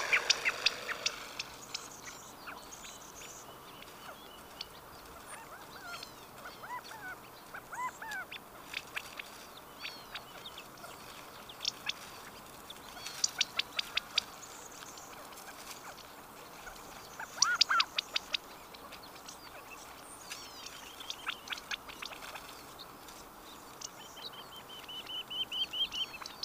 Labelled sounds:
California Quail (Callipepla californica)